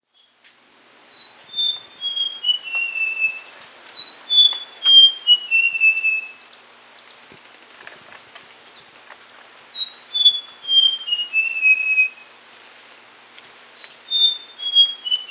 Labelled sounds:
Papuan Logrunner (Orthonyx novaeguineae)
- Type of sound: song
- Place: Tari Valley, Southern Highlands Province, Papua New Guinea
- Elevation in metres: 2575
- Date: 1994-11-03 09:00
- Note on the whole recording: Singing bird seen above Ambua Lodge on the road to the Tari Gap. This song was recorded several minutes after the bird responded to playback of some initial vocalizations. At the time, the voice of this species was unknown to us (and perhaps anyone) and this may represent the earliest known recording of this species